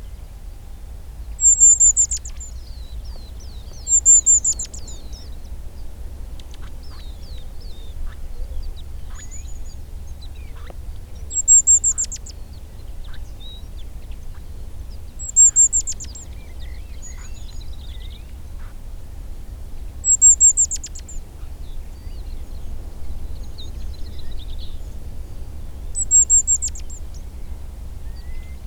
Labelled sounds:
Long-tailed Tit (Aegithalos caudatus)